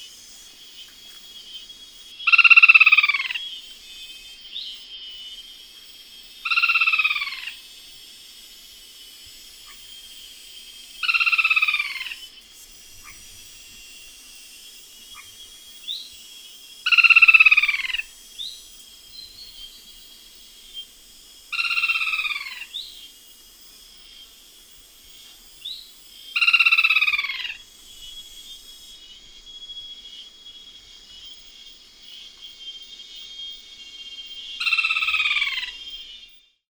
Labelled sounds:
Chestnut-crowned Foliage-gleaner (Automolus rufipileatus)
- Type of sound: song